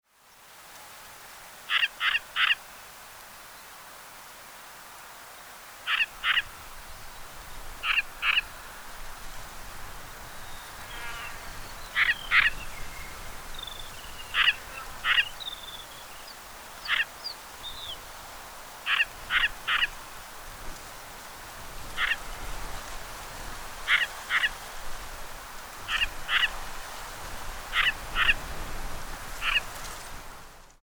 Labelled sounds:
Dambo Cisticola (Cisticola dambo)
- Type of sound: call
- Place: Kalwelwa area, Mwinilunga, North-Western province, Zambia
- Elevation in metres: 1400
- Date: 2020-06-30